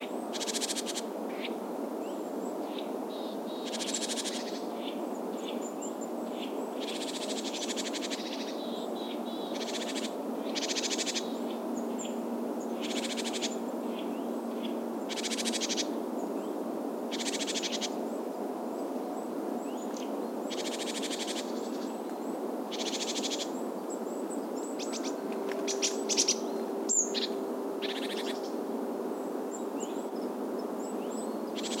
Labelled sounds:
Great Tit (Parus major)
- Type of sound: call
- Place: Siebentischwald, Augsburg, Bavarian Swabia, Bavaria, Germany
- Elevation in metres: 500
- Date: 2014-08-25 08:30